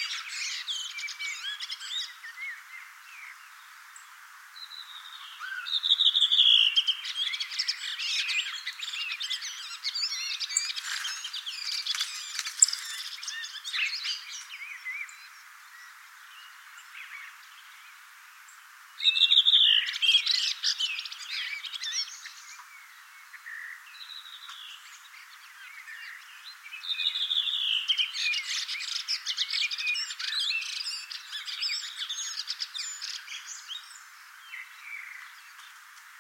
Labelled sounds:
Redwing (Turdus iliacus)
- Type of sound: song